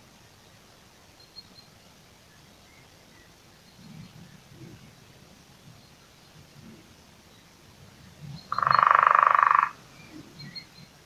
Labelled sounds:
Lesser Spotted Woodpecker (Dryobates minor)
- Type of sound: drumming